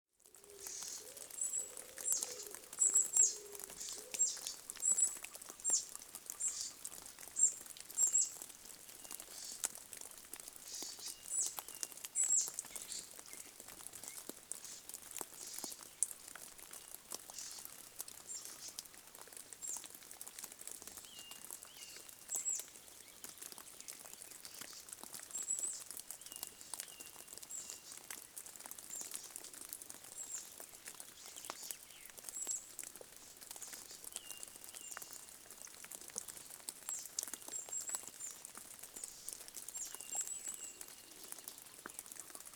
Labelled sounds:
Coal Tit (Periparus ater)
- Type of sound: call
- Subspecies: phaeonotus
- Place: Khakestar, Razavi Khorasan Province, Iran
- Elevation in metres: 1800
- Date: 2022-05-02 19:00